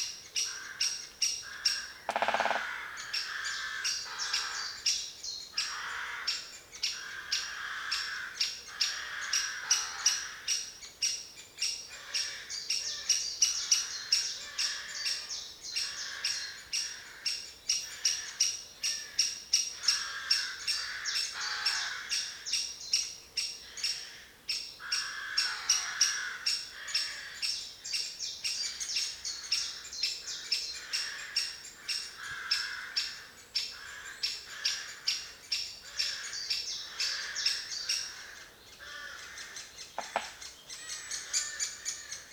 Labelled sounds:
Great Spotted Woodpecker (Dendrocopos major)